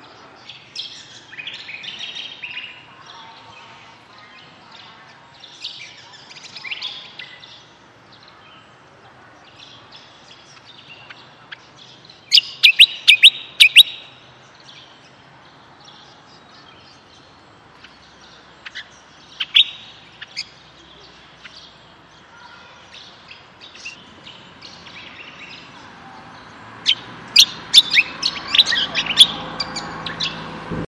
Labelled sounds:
Indonesian Honeyeater (Lichmera limbata)